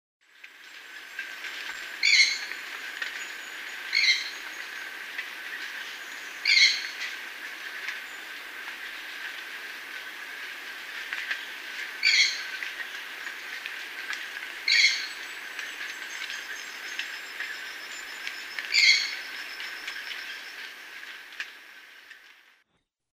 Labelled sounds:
Maroon-tailed Parakeet (Pyrrhura melanura)
- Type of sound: call
- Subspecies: pacifica
- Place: Esmeraldas: Río Negro Chico, S of Alto Tambo, Ecuador
- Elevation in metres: 1150